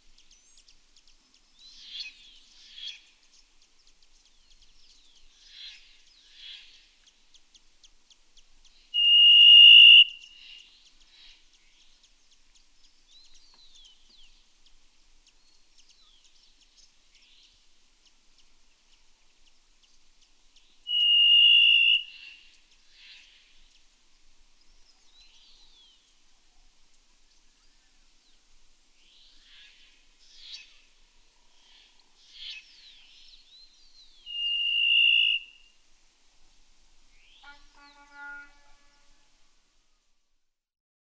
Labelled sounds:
Ocellated Quail (Cyrtonyx ocellatus)
- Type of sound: call